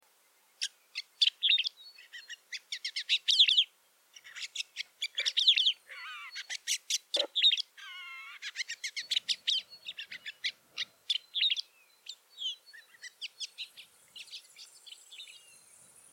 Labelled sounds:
Banded Martin (Neophedina cincta)
- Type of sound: song
- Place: Memel area, Free State, South Africa
- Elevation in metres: 1900
- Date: 2018-12-21 05:09